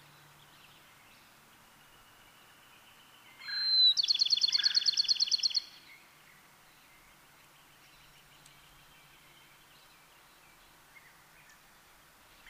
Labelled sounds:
Bachman's Sparrow (Peucaea aestivalis)
- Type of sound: song